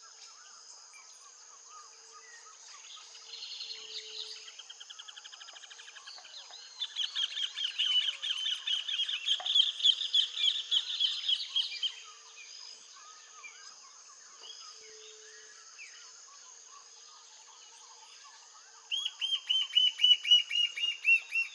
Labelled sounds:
Narrow-billed Woodcreeper (Lepidocolaptes angustirostris)